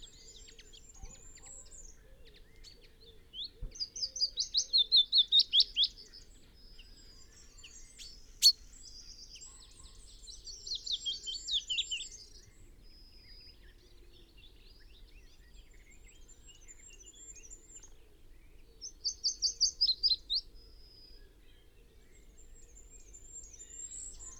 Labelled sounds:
Willow Warbler (Phylloscopus trochilus)